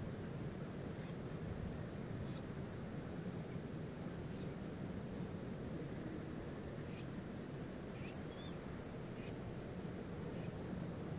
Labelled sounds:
Redwing (Turdus iliacus)
- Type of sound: nocturnal flight call